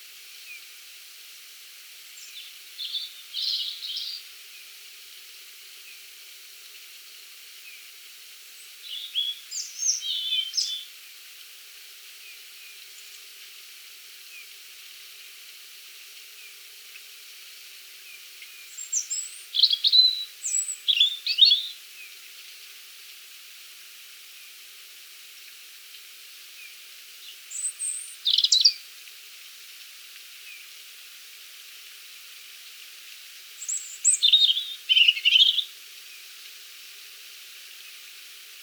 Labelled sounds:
European Robin (Erithacus rubecula)
- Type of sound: song
- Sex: male
- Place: Bakkejord, Tromsø, Troms og Finnmark, Norway
- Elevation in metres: 10
- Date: 2021-04-21 05:00
- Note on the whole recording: MIXPRE3 TELINGA MK2